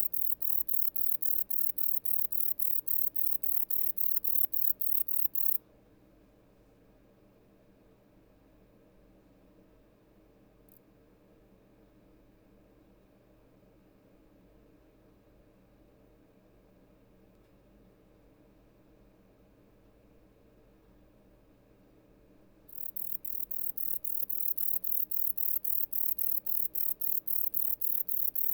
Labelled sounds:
Bicolorana bicolor
- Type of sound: calling song
- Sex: male
- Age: adult
- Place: W Stara Planina Mts., under Kom tourist hostel (new), Bulgaria
- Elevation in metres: 1250
- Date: 2010-10-03 21:10
- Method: studio recording